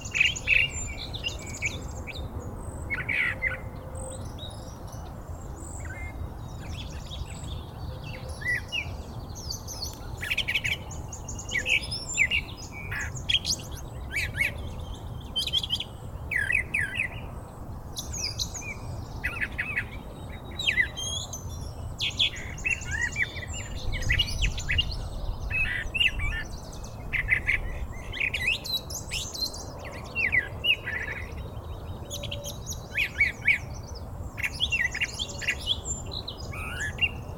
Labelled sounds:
Brown Thrasher (Toxostoma rufum)
- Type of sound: song